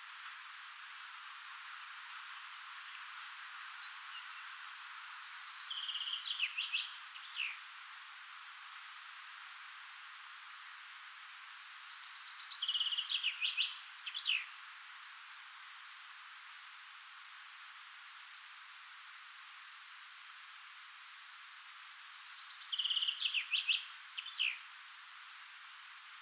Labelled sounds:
Common Chaffinch (Fringilla coelebs)
- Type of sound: song